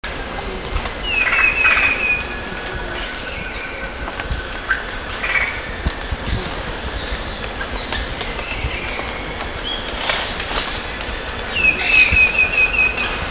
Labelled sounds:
Black-capped Becard (Pachyramphus marginatus)
- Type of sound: song
- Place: Arapahu, Muskita krikri, Suriname
- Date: 2005-06-09